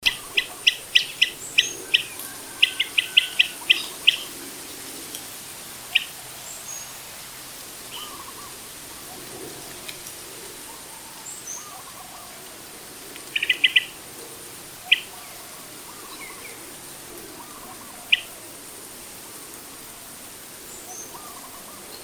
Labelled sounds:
Blue-tailed Bee-eater (Merops philippinus)
- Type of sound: subsong
- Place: Krathum Rai (near Bangkok), Nong Chok, Krung Thep Maha Nakhon, Thailand
- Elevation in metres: 0
- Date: 2023-11-02 09:00